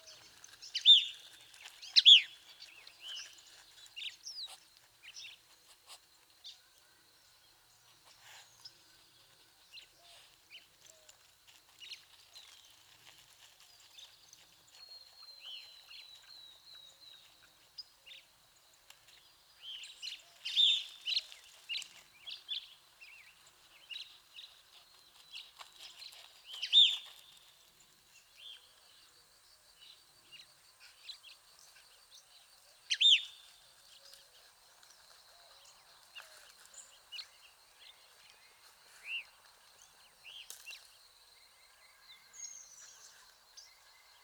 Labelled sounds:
Cassin's Kingbird (Tyrannus vociferans)
- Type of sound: call
- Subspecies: vociferans
- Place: Guadalupe Hidalgo, Soledad Etla, Oaxaca, Mexico
- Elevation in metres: 1600
- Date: 2022-05-24 08:11